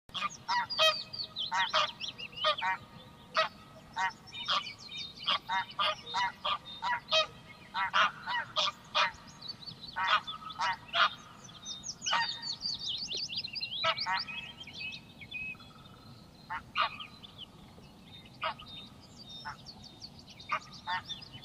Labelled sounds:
Greylag Goose (Anser anser)
- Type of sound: call
- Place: Brandenburg (near Spreenhagen), Brandenburg, Germany
- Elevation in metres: 40
- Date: 2017-04-09 06:18